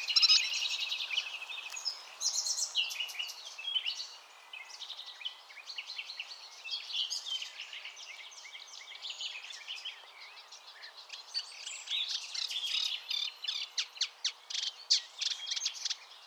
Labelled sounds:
Eurasian Reed Warbler (Acrocephalus scirpaceus)
- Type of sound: song